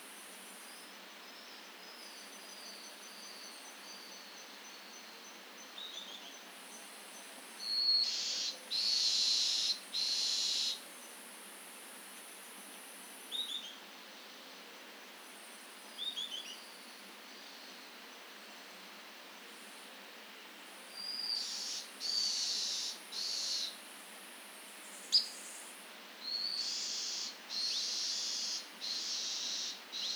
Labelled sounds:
Scaled Antbird (Drymophila squamata)